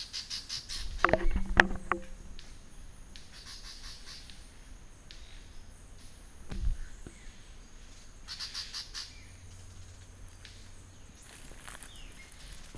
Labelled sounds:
Bay Wren (Cantorchilus nigricapillus)
- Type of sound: call